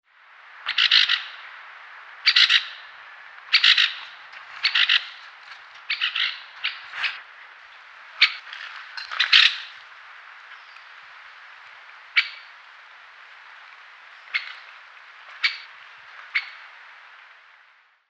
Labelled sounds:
Stripe-breasted Woodpecker (Dendrocopos atratus)
- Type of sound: song
- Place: Mount Victoria, Myanmar
- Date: 2006-12-16